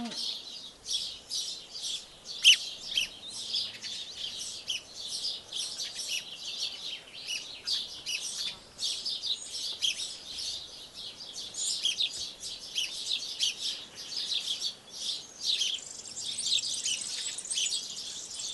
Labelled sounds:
House Sparrow (Passer domesticus)